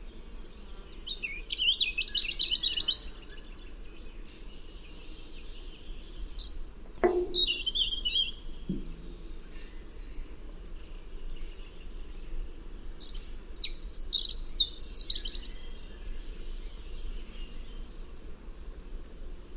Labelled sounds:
European Robin (Erithacus rubecula)
- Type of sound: song